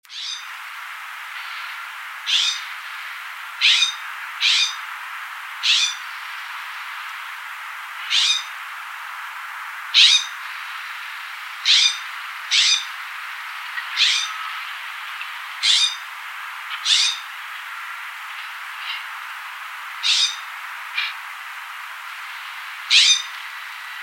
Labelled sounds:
California Scrub Jay (Aphelocoma californica)
- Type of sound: call
- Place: Willamette Bluff, North Portland, Multnomah County, Oregon, United States
- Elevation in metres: 50
- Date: 2019-02-20 14:06